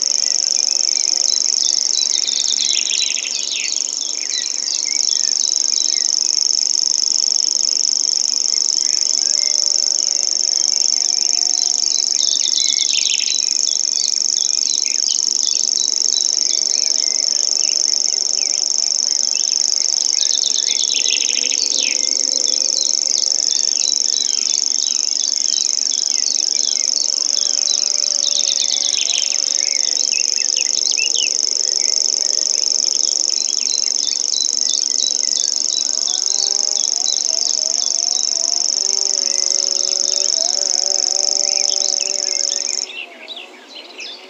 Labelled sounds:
Common Grasshopper Warbler (Locustella naevia)
- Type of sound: song